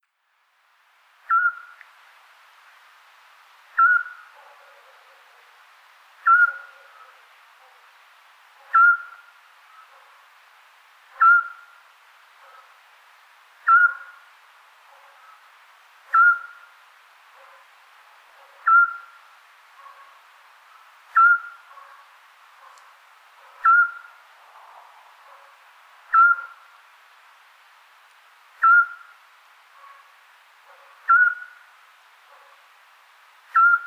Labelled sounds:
Eurasian Scops Owl (Otus scops)
- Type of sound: song
- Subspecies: pulchellus
- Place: Sharyn valley, Almaty province, Kazakhstan
- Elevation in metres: 750
- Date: 2014-05-11 21:30